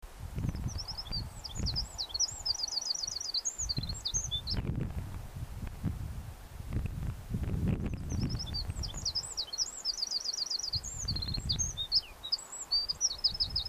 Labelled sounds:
Eurasian Wren (Troglodytes troglodytes)
- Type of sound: song
- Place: Thingvellir, Iceland
- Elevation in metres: 150
- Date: 2011-07-22 15:00